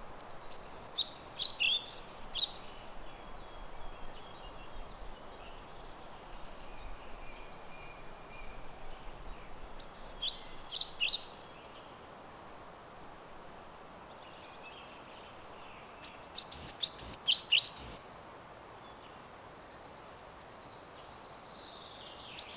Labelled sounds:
European Pied Flycatcher (Ficedula hypoleuca)
- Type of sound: song